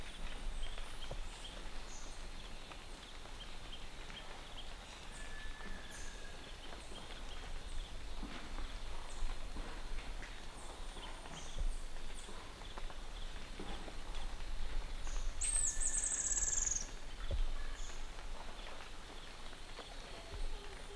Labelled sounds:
Ashy-headed Tyrannulet (Phyllomyias cinereiceps)
- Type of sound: song
- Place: Corregimiento de Bitaco, Finca Montebello, Chicoral, La Cumbre, Valle del Cauca, Colombia
- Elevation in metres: 2020
- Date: 2003-05-08